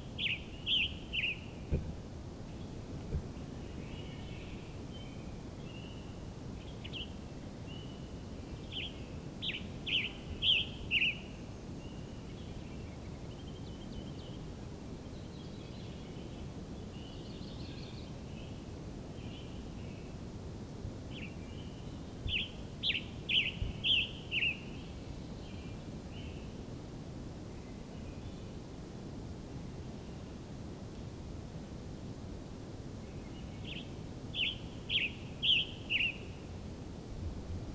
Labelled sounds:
Western Tanager (Piranga ludoviciana)
- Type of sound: song